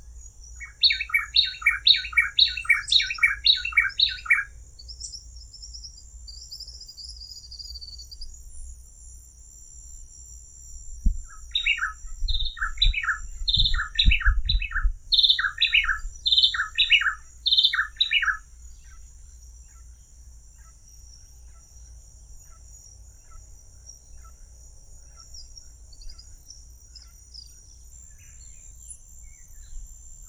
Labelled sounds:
Buff-breasted Wren (Cantorchilus leucotis)
- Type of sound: song